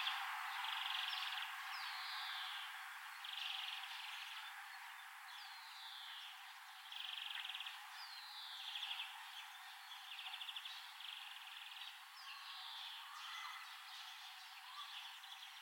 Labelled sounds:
European Greenfinch (Chloris chloris)